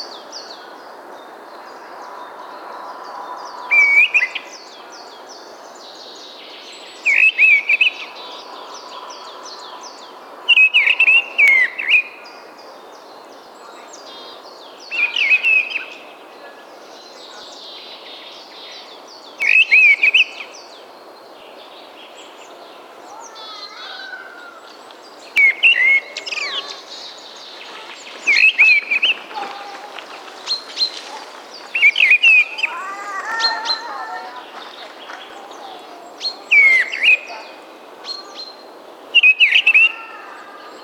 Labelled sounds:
Mistle Thrush (Turdus viscivorus)
- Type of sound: song